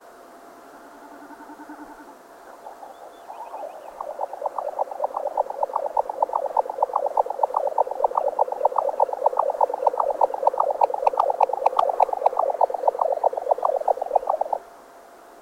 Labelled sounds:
Jack Snipe (Lymnocryptes minimus)
- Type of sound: flight call, song
- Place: Kautokeino, Finnmark, Norway
- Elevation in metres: 320
- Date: 2015-06-20 02:30
- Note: Same recording as XC255122 but filtered for noise and reduced gain -2db to avoid saturation. Otherwise all sound is natural as heard in the breeding grounds